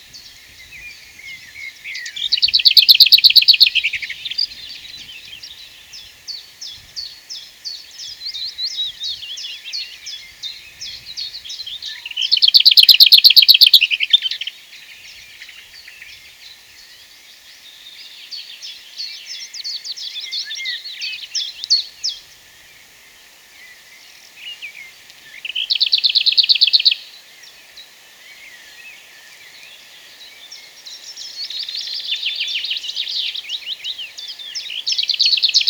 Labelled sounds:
Lesser Whitethroat (Curruca curruca)
- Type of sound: song